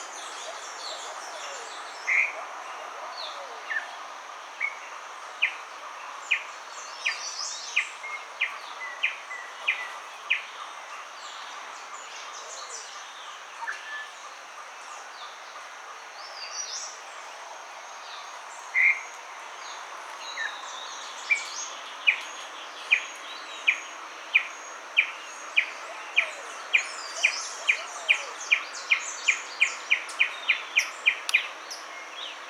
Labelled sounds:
Black-striped Sparrow (Arremonops conirostris)
- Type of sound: song
- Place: Radisson Summit Hotel, Panamá, Panama
- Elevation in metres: 110
- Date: 2018-03-25 07:15